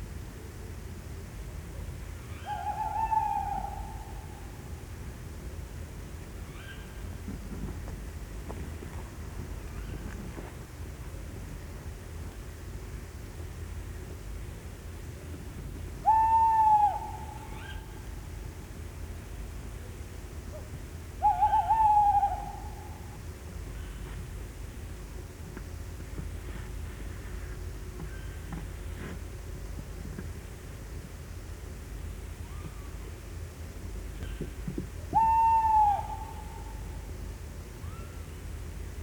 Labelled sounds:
Tawny Owl (Strix aluco)